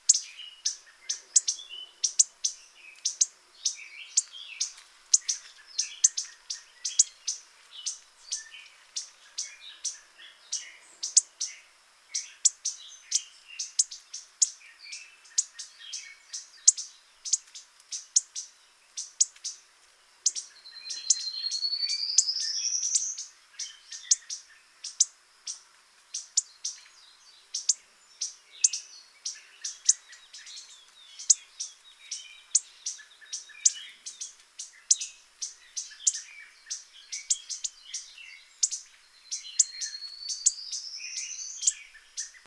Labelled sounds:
Indigo Bunting (Passerina cyanea)
- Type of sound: alarm call